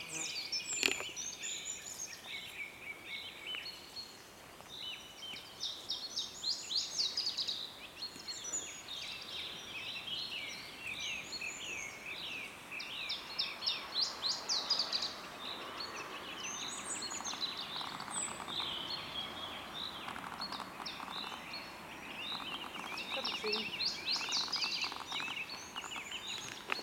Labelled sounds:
Iberian Chiffchaff (Phylloscopus ibericus)
- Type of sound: song
- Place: Buhlbach-Kar, Germany
- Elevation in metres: 900
- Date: 2017-05-30 9:00